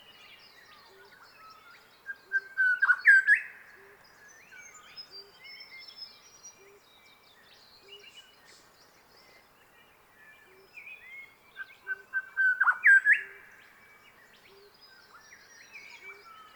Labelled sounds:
Grey Shrikethrush (Colluricincla harmonica)
- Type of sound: call